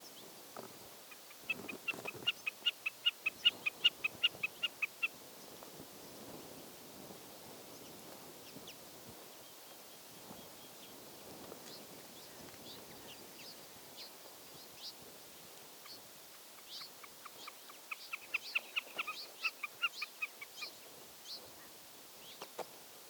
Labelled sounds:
Common Snipe (Gallinago gallinago)
- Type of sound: song
- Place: Tarbet, Highland Council, Scotland, United Kingdom
- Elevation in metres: 30
- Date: 2023-07-04
- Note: SNR 35dB (ISO/ITU) High-pass filter (1kHz/12dB), amplification (5dB) One phrase perched, another during a small flight